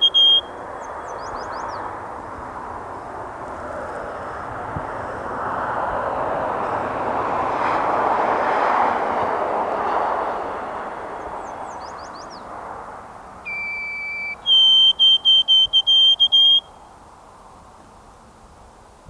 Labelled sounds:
White-throated Sparrow (Zonotrichia albicollis)
- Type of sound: song